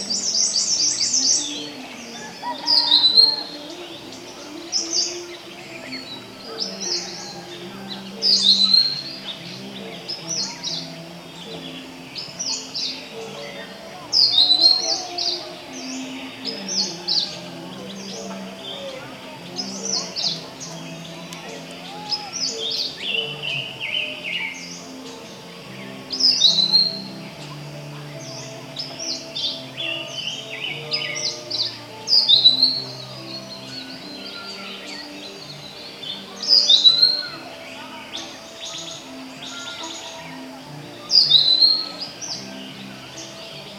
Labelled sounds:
Hartert's Leaf Warbler (Phylloscopus goodsoni)